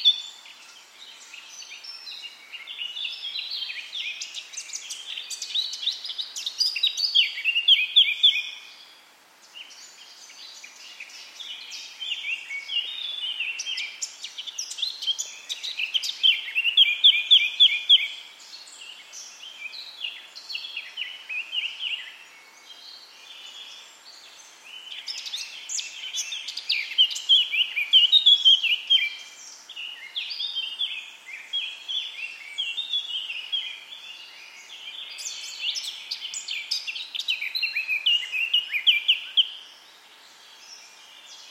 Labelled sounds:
Eurasian Blackcap (Sylvia atricapilla)